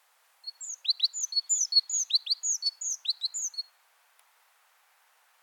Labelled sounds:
Great Tit (Parus major)
- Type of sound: song
- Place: Häggholmen, Västmanland, Sweden
- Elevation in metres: 10
- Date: 2015-04-18 11:51